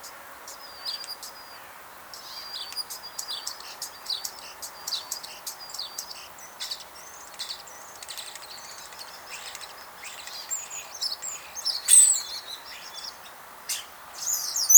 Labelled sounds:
Common Starling (Sturnus vulgaris)